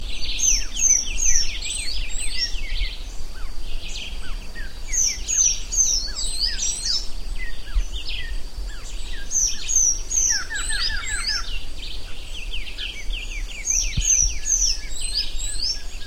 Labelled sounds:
Chestnut-headed Tanager (Thlypopsis pyrrhocoma)
- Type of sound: song
- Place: Estação Ecológica Mata Preta, Abelardo Luz, Santa Catarina, Brazil
- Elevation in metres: 950
- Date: 2014-02-03 09:00